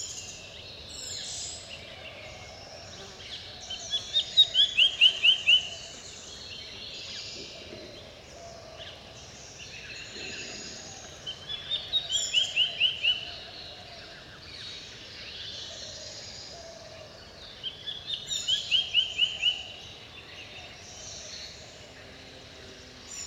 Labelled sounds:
Black-headed Cuckooshrike (Lalage melanoptera)